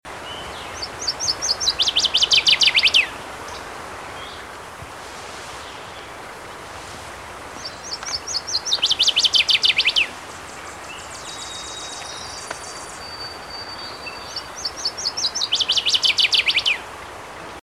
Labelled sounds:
Northern Waterthrush (Parkesia noveboracensis)
- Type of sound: song
- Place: Nesowadnehunk Tote Road (south of Nesowadnehunk Field), Baxter State P, United States
- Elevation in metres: 440
- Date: 2006-07-09